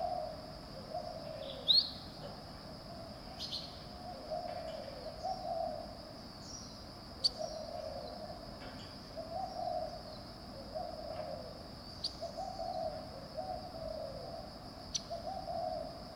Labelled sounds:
White-rumped Munia (Lonchura striata)